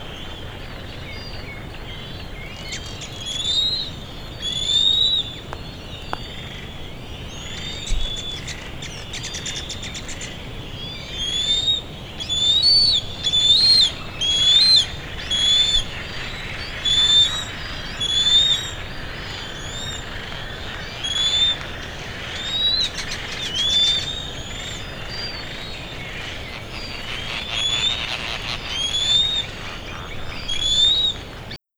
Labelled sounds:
Black Noddy (Anous minutus)
- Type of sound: begging call, call
- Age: adult, nestling
- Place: Sand Island Midway Atoll, United States
- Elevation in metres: 10
- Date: 2022-07-09 19:15